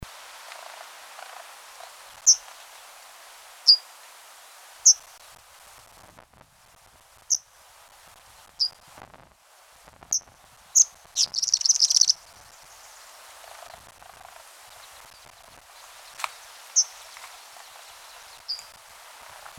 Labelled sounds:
Eastern Double-collared Sunbird (Cinnyris mediocris)
- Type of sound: call, song
- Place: Aberdare Forest, Nyeri County, Kenya
- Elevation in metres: 2500
- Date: 1998-10-10 09:45
- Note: Old recording which has suffered over time, but given scarcity of recordings at XC still uploaded